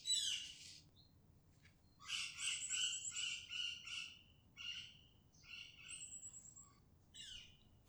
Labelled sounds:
Northern Flicker (Colaptes auratus)
- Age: adult
- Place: Burnaby, Metro Vancouver, British Columbia, Canada
- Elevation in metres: 60
- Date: 2023-07-23 17:30